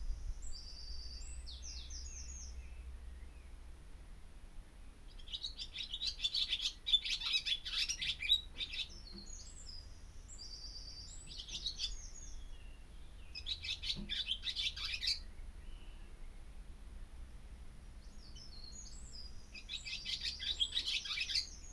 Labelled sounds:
Barn Swallow (Hirundo rustica)